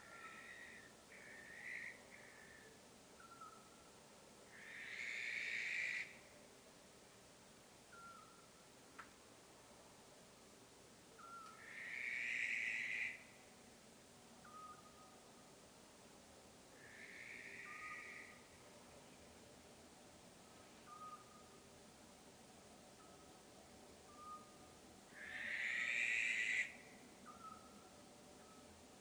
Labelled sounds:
Western Barn Owl (Tyto alba)
- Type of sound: call